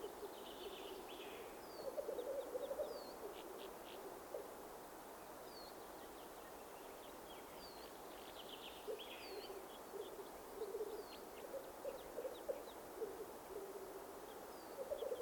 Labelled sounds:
Black Grouse (Lyrurus tetrix)
- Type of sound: song